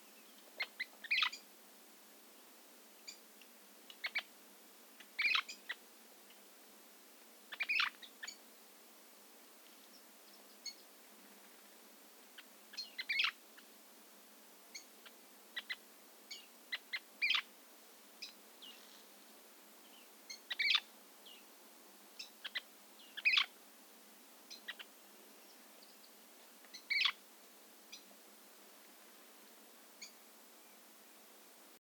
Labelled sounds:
Small-headed Elaenia (Elaenia sordida)
- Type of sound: song